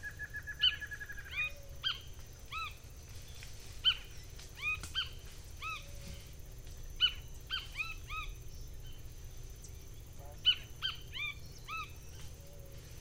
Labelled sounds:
Plain-crowned Spinetail (Synallaxis gujanensis)
- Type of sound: song